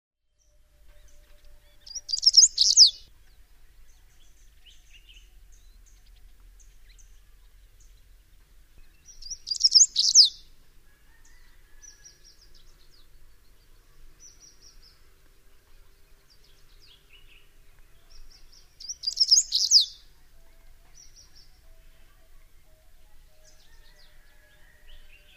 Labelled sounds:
Gosling's Bunting (Emberiza goslingi)